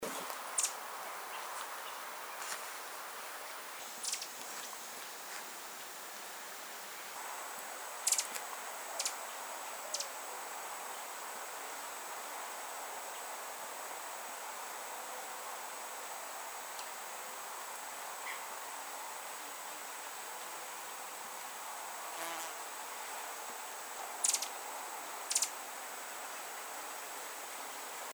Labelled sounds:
Beautiful Sheartail (Calothorax pulcher)
- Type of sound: call
- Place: Oaxaca, El Yagul Ruins, Mexico
- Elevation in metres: 1700
- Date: 2016-01-18 11:00
- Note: Response to playback from a female that had been feeding on columnar cactus flowers before the recording, but was on a concealed perch in arid thornscrub while vocalizing. She basically only vocalized just after playback, so I've removed the playback from the recording